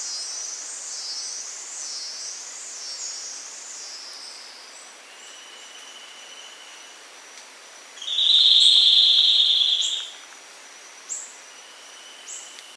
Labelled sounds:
Scalloped Antbird (Myrmoderus ruficauda)
- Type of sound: song